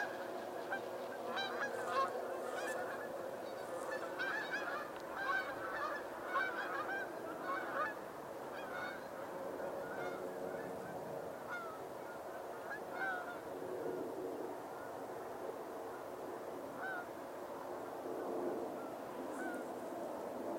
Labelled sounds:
Canada Goose (Branta canadensis)